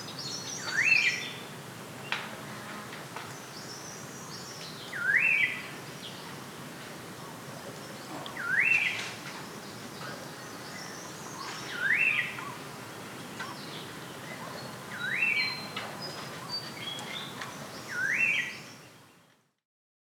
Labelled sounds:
Chestnut-crowned Laughingthrush (Trochalopteron erythrocephalum)
- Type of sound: song